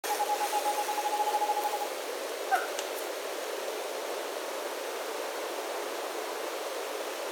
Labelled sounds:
Eastern Screech Owl (Megascops asio)
- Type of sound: call, song
- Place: Lake Massapoag, Sharon, Norfolk County, Massachusetts, United States
- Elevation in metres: 70
- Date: 2019-02-17 07:30